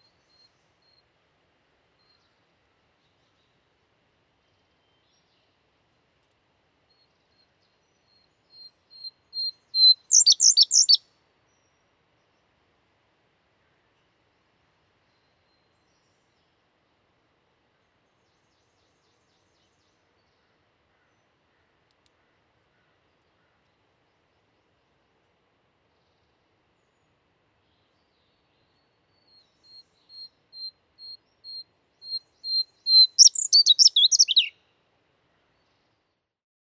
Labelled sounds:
Indian Blue Robin (Larvivora brunnea)
- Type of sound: song